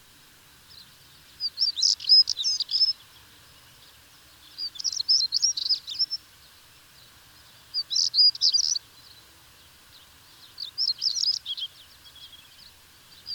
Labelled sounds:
European Stonechat (Saxicola rubicola)
- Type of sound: song
- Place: Séméac, Hautes-Pyrénées, Occitanie, France
- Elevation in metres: 340
- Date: 2019-04-15 08:00